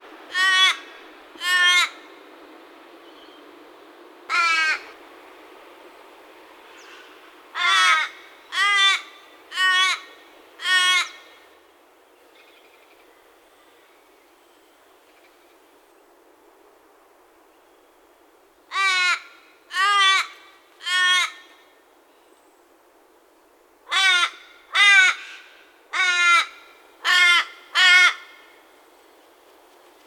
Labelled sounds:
Australian Raven (Corvus coronoides)
- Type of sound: call
- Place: Rookwood Cemetery, Auburn City Council, New South Wales, Australia
- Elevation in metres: 40
- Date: 2017-02-15 09:30
- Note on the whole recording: Several adults including immature birds. Two quiet gargle calls can be heard around 0:12. Cemetery